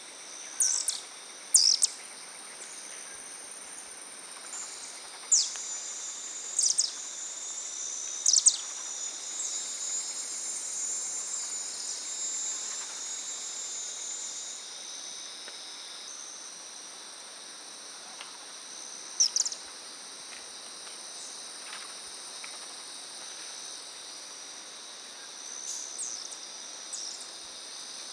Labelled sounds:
Band-rumped Swift (Chaetura spinicaudus)
- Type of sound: flight call